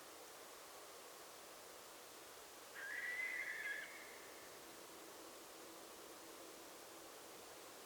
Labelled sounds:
Western Barn Owl (Tyto alba)
- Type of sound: flight call, nocturnal flight call
- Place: Tjele, Viborg Municipality, Central Denmark Region, Denmark
- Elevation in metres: 10
- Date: 2021-12-13 20:30